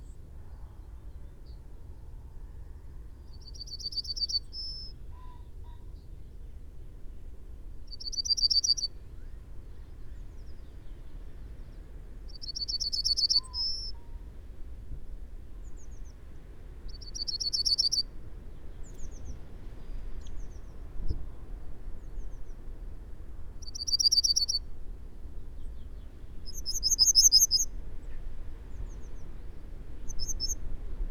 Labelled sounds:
Yellowhammer (Emberiza citrinella)
- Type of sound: song